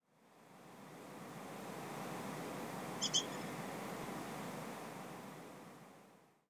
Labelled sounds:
Dusky Thrush (Turdus eunomus)
- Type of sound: nocturnal flight call
- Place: Tianlin Community, Shanghai, China
- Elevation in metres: 10
- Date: 2023-12-04 04:21